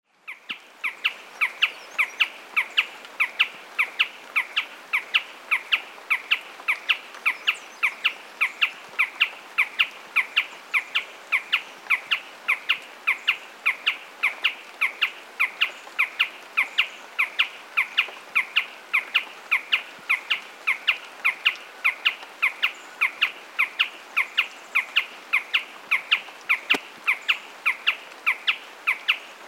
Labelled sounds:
Long-tailed Tapaculo (Scytalopus micropterus)
- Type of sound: song
- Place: RE Cerro Plateado (west border) - Cordillera del Cóndor, Ecuador
- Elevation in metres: 2000
- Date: 2016-04-30 17:45